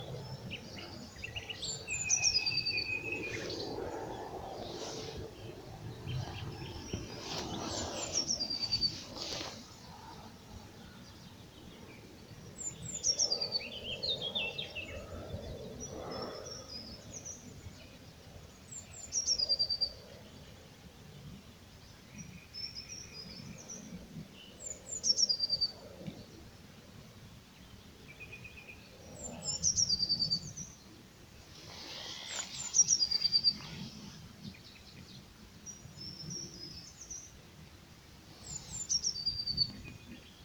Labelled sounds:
Eurasian Blue Tit (Cyanistes caeruleus)
- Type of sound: song
- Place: Soto del Real - Reserva de la biosfera Cuencas altas de los ríos Manzanares, Lozoya y Guadarrama, Spain
- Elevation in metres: 900
- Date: 2019-04-15 10:56
- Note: Pequeño sotobosque de ribera, Rosal silvestre, Majuelo endrino en un día Semi-nublado a 13º. Grabación integra